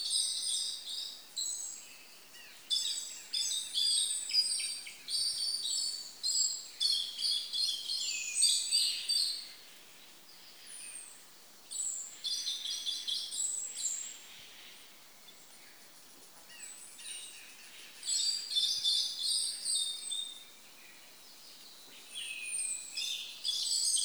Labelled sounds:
Blacksmith Thrush (Turdus subalaris)
- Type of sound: song